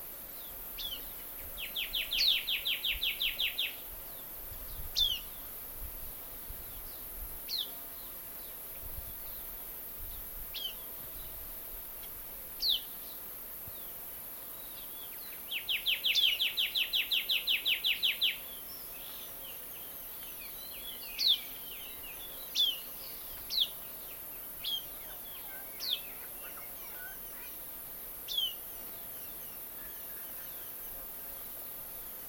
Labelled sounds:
White-shouldered Triller (Lalage sueurii)
- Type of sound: song
- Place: Northeast Kisar Island, Terselatan, Maluku Barat Daya, Maluku, Indonesia
- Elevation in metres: 30
- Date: 2010-10-12 08:00
- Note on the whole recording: Good Zosterops citrinella notes throughout